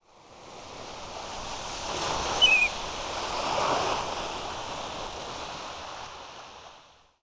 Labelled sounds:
European Golden Plover (Pluvialis apricaria)
- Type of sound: alarm call
- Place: Crosia, Province of Cosenza, Calabria, Italy
- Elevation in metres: 0
- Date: 2023-12-03 12:44